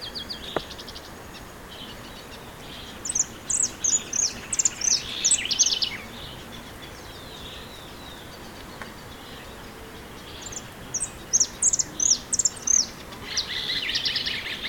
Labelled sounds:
Saffron Finch (Sicalis flaveola)
- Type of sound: song